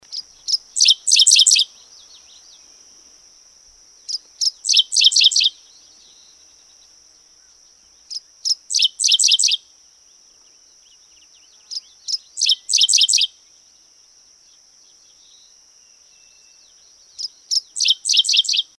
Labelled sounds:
Dickcissel (Spiza americana)
- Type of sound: song
- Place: United States Joachim Bible Refuge, Green County, Tennessee, United States
- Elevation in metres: 300
- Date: 2012-06-17